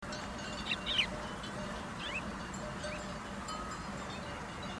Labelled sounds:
Crested Lark (Galerida cristata)
- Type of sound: call
- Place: Paul de Lagos, Lagos, Faro, Portugal
- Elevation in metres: 30
- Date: 2019-08-27 19:35